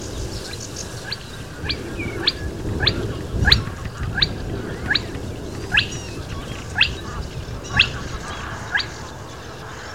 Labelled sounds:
Spotted Crake (Porzana porzana)
- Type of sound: call
- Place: Zevenhoven, Nieuwkoop, South Holland, Netherlands
- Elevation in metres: 0
- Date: 2022-04-23 9:30